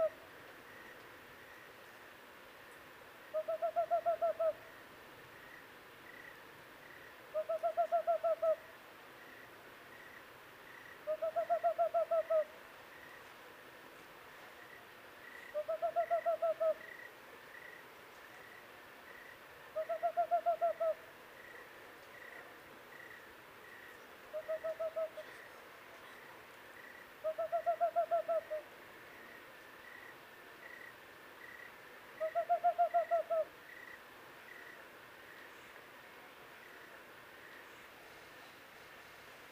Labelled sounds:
Whiskered Screech Owl (Megascops trichopsis)
- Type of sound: song